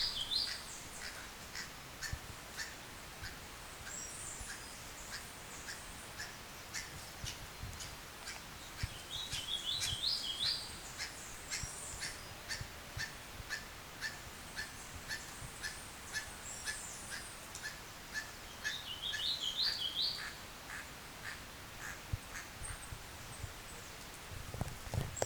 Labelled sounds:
White-throated Toucanet (Aulacorhynchus albivitta)
- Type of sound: song